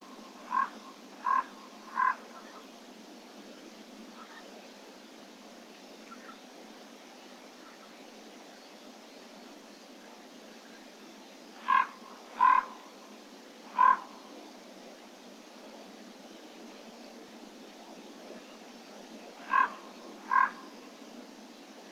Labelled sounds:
Northern Raven (Corvus corax)
- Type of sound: call
- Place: Westbroek, De Bilt, Utrecht, Netherlands
- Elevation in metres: 0
- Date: 2017-01-17 13:47